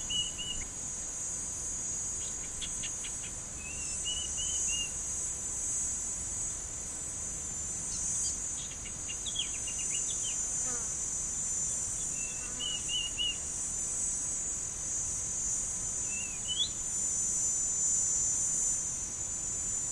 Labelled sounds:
Chestnut-vented Warbler (Curruca subcoerulea)